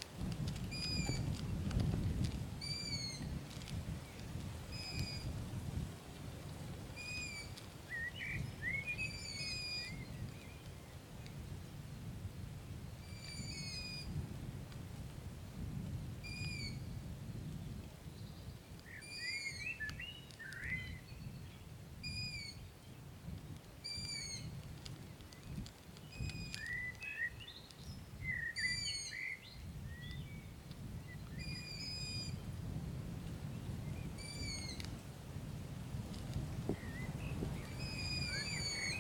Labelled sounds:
Long-eared Owl (Asio otus)
- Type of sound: begging call